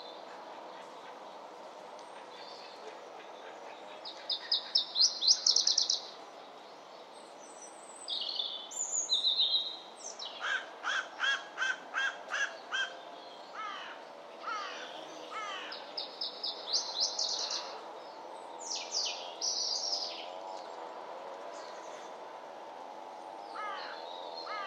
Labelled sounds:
Iberian Chiffchaff (Phylloscopus ibericus)
- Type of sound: song